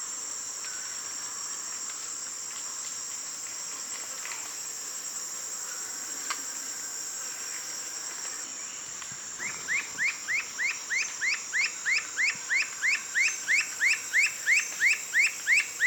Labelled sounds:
Black-breasted Puffbird (Notharchus pectoralis)